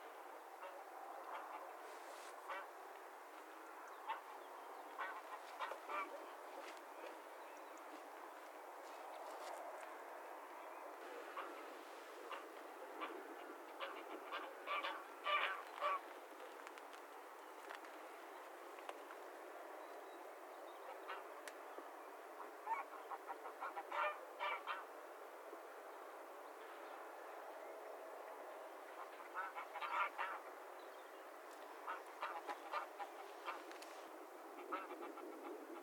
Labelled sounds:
Greylag Goose (Anser anser)